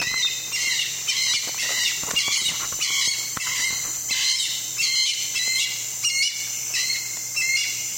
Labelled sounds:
Chestnut-eared Aracari (Pteroglossus castanotis)
- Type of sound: alarm call
- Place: Joya de los Sachas, Orellana, Ecuador
- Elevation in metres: 300
- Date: 2014-12-17 07:30